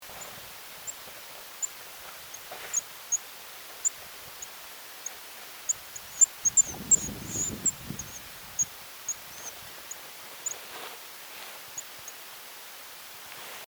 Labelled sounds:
Austral Negrito (Lessonia rufa)
- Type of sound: begging call, call
- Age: juvenile
- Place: Laguna LA4, Meseta Buenos Aires, Santa Cruz, Argentina
- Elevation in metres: 1400
- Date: 2018-02-20 12:30
- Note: Juvenile following parent and getting fed, about 20ft away near edge of lagoon